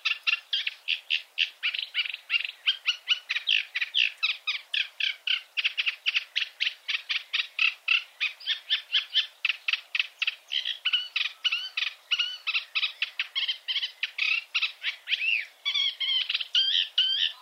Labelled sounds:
Eurasian Reed Warbler (Acrocephalus scirpaceus)
- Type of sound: song